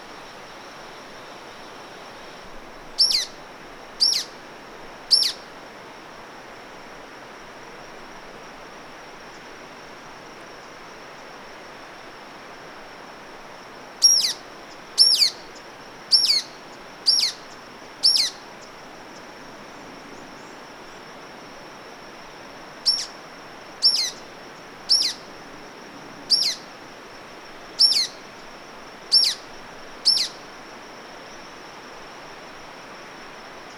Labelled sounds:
Golden-bellied Flycatcher (Myiodynastes hemichrysus)
- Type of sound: call
- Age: adult
- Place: Pava Negra Nature Reserve - Florencia, Caquetá., Colombia
- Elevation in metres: 1400
- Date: 2023-08-21 15:30